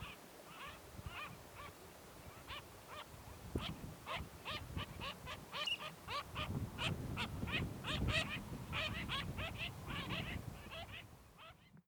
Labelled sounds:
Yellow-billed Teal (Anas flavirostris)
- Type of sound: flight call